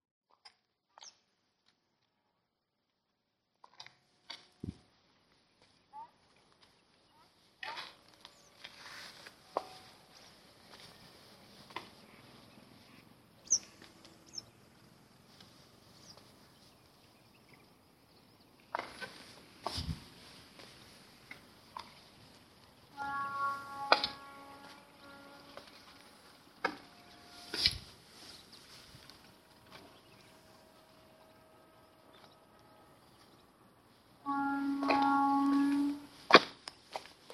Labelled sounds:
Ruddy Shelduck (Tadorna ferruginea)
- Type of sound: alarm call, call
- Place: BTPS Tapti River, India
- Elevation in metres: 190
- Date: 2017-03-04